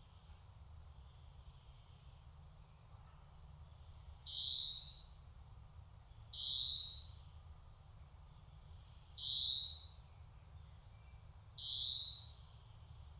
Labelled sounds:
European Greenfinch (Chloris chloris)
- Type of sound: song